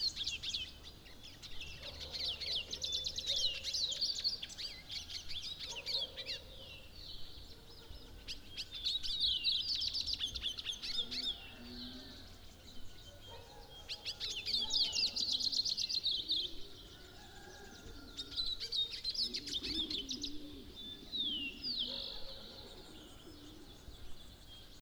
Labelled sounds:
Thick-billed Siskin (Spinus crassirostris)
- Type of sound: song